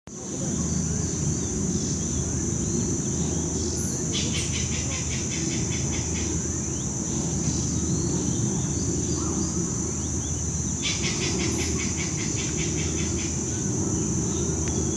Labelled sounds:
Stork-billed Kingfisher (Pelargopsis capensis)
- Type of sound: call
- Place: Tambon Sai Ma, Amphoe Mueang Nonthaburi, Chang Wat Nonthaburi, Thailand
- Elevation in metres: 10
- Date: 2017-12-14 17:00
- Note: Calling for 20 mins from 5 PM